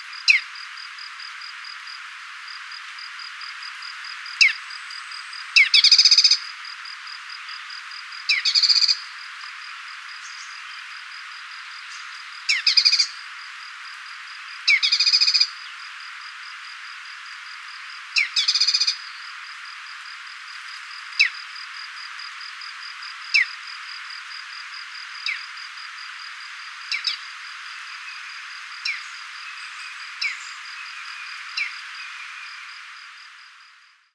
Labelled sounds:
Dark-necked Tailorbird (Orthotomus atrogularis)